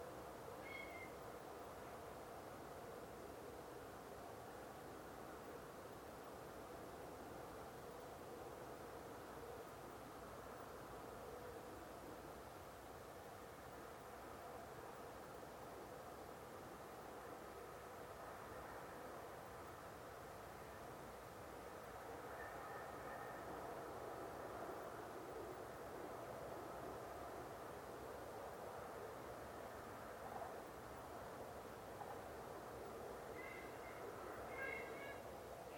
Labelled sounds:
Grey Heron (Ardea cinerea)
- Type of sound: flight call, nocturnal flight call
- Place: Zwijndrecht, Prinsessenpark (default), Zuid-Holland, Netherlands
- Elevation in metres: 0
- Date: 2019-09-11 01:30